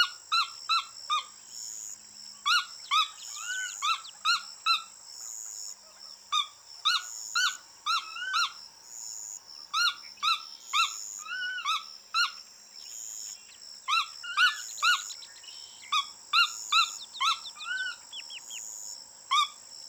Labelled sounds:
Sora (Porzana carolina)
- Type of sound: call